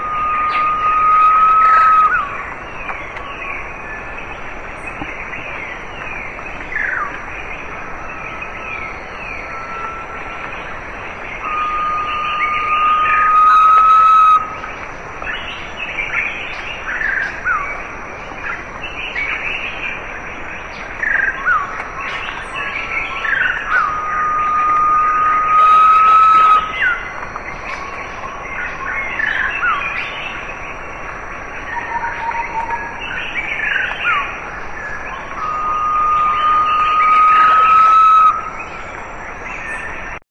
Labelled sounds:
Garnet Pitta (Erythropitta granatina)
- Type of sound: song